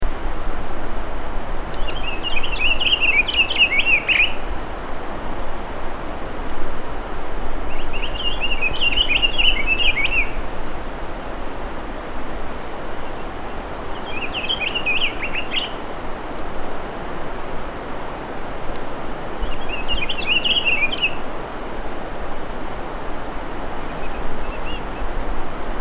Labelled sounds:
Pine Grosbeak (Pinicola enucleator)
- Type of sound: song
- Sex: male
- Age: adult
- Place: Middle Fork Swan River, Summit County, Colorado, United States
- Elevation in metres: 3100
- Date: 2018-07-06 10:40
- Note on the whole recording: Extended cut of spontaneously singing male in tall spruce-fir